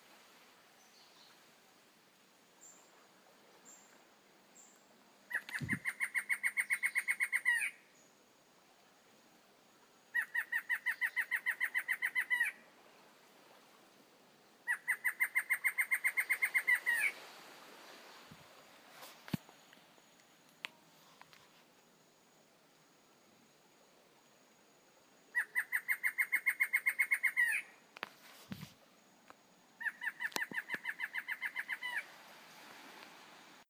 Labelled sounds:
Black-hooded Antshrike (Thamnophilus bridgesi)
- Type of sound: song